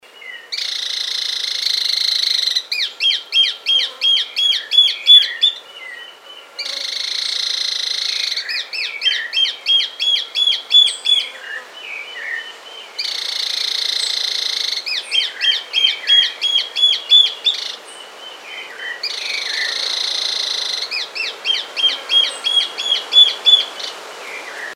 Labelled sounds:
Rufous-breasted Leaftosser (Sclerurus scansor)
- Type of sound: song
- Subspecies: cearensis
- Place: Serra de Baturité, Ceará, Brazil
- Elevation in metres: 1050
- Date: 2006-01-07 09:15
- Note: A very different song from other races